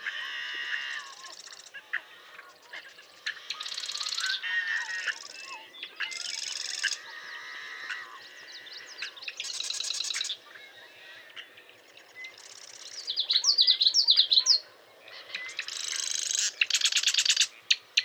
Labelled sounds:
Common Yellowthroat (Geothlypis trichas)
- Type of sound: song